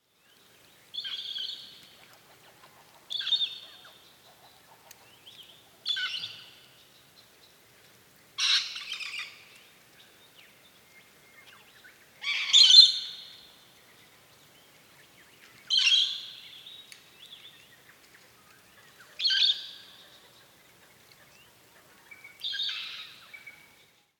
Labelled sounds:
Red-collared Lorikeet (Trichoglossus rubritorquis)
- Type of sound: flight call
- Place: Litchfield Park, Northern Territory, Australia
- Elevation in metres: 80
- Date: 2012-10-25 07:00